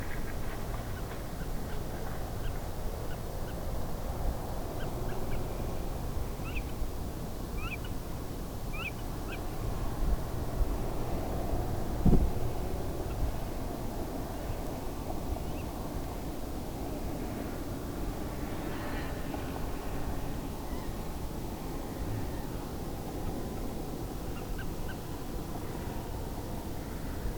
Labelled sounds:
Black-necked Grebe (Podiceps nigricollis)
- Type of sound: call
- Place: Great Falls, Cascade County, Montana, United States
- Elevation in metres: 1000
- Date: 2016-09-23 17:04